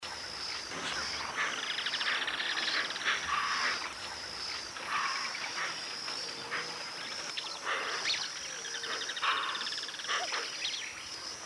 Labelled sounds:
Yellow-chinned Spinetail (Certhiaxis cinnamomeus)
- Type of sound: call, duet
- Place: Barreira do Campo, Rio Araguaia, Santana do Araguaia, Pará, Brazil
- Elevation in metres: 160
- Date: 2004-04-28 6:55
- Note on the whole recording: DCB 470-13f